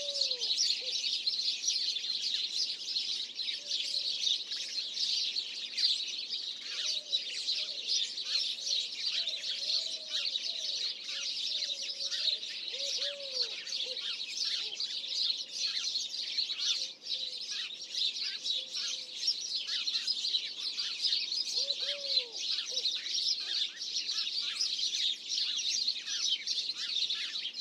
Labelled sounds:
House Sparrow (Passer domesticus)
- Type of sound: call